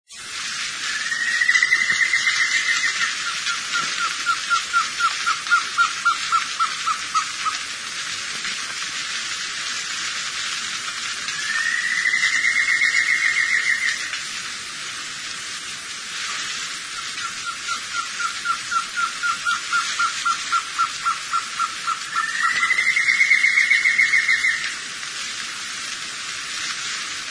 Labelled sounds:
Giant Antshrike (Batara cinerea)
- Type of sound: song
- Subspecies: argentina
- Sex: male
- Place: Sendero La Lagunita, Parque Nacional Calilegua, Jujuy, Argentina
- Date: 2005-09-11